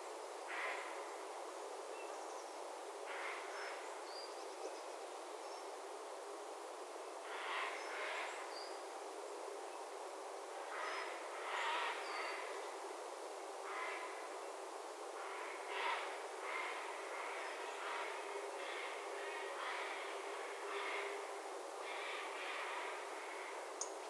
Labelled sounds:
Eurasian Jay (Garrulus glandarius)
- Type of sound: alarm call